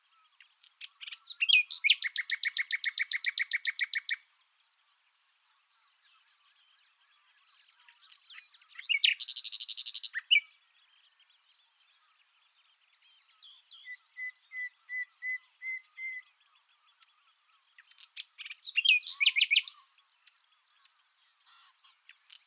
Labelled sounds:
Common Nightingale (Luscinia megarhynchos)
- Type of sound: song